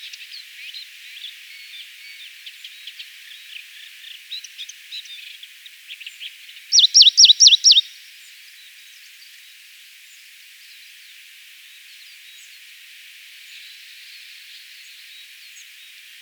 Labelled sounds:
Dusky Warbler (Phylloscopus fuscatus)
- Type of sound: song